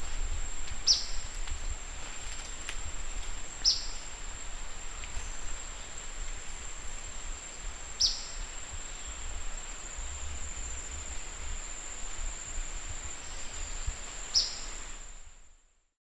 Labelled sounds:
Ornate Flycatcher (Myiotriccus ornatus)
- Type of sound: call